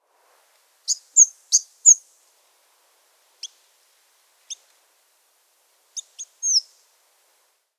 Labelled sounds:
Slaty-backed Thornbill (Acanthiza robustirostris)
- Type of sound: call
- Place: Mount Gibson Sanctuary, Western Australia, Australia
- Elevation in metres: 340
- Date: 2017-08-02 08:30